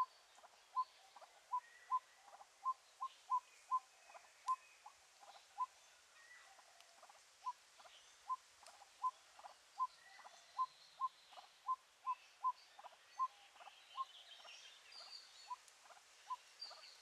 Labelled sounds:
White-breasted Waterhen (Amaurornis phoenicurus)
- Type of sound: song